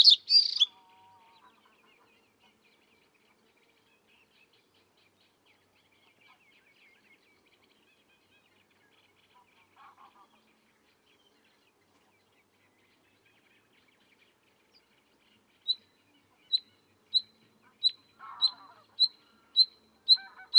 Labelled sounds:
Bluethroat (Luscinia svecica)
- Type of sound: song